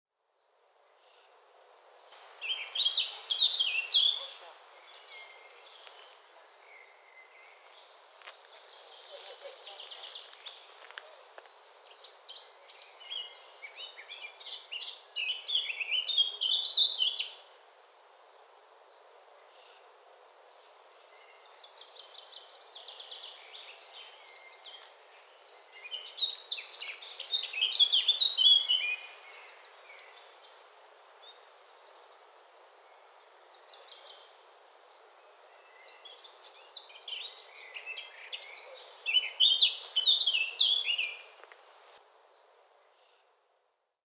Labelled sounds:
Eurasian Blackcap (Sylvia atricapilla)
- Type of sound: song
- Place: Llyn Llech Owain County Park, Carmarthenshire, Wales, United Kingdom
- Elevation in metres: 240
- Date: 2019-06-05 11:30